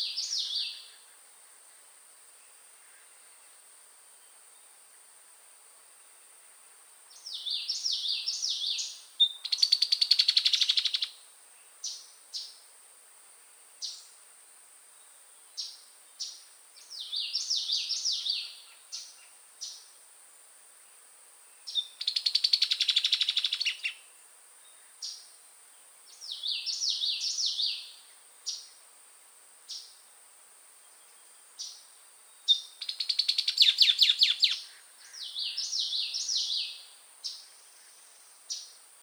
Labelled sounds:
Abert's Towhee (Melozone aberti)
- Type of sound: song